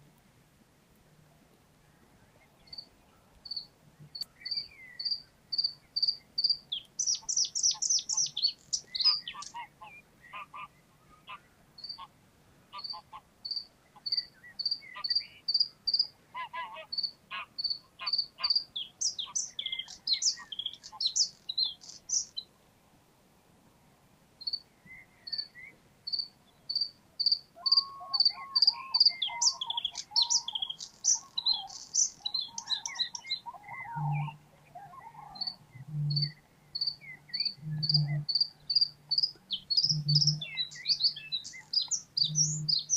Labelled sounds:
Bluethroat (Luscinia svecica)
- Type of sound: song